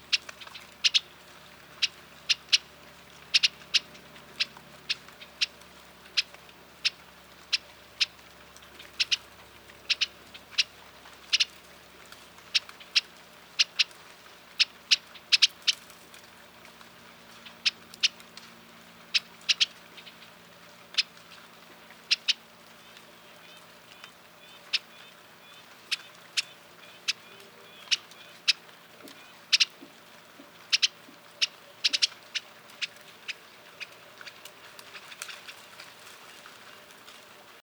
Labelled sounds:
Eastern Bluebird (Sialia sialis)
- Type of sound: call